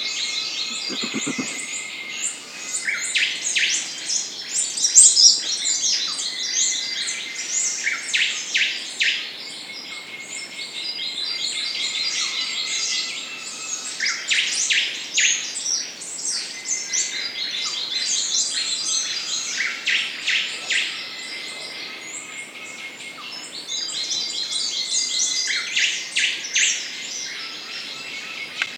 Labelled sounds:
Regent Whistler (Pachycephala schlegelii)
- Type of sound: call